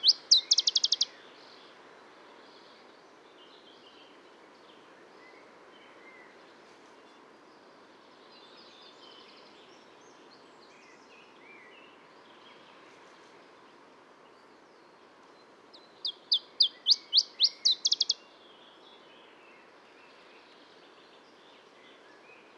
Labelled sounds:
Iberian Chiffchaff (Phylloscopus ibericus)
- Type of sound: song